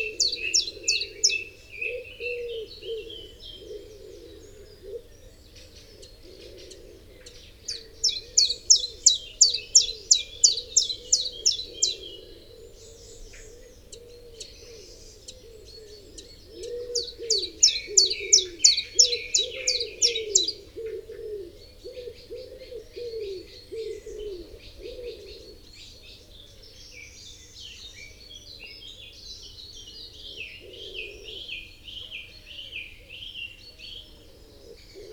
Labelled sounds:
Common Chiffchaff (Phylloscopus collybita)
- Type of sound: song